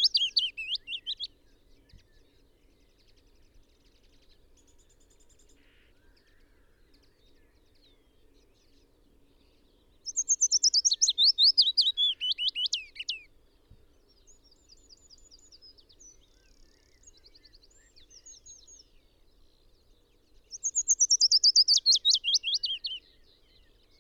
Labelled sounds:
Willow Warbler (Phylloscopus trochilus)
- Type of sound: song